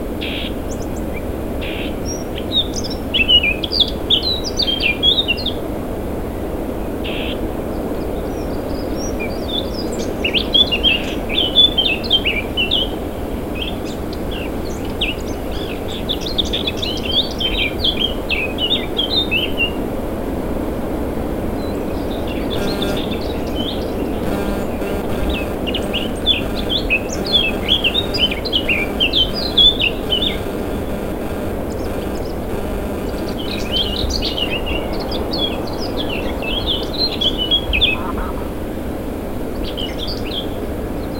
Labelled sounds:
Eurasian Blackcap (Sylvia atricapilla)
- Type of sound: song
- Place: kavel VI, Meijendel, Wassenaar, Zuid-Holland, Netherlands
- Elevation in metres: 0
- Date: 2016-06-01 19:30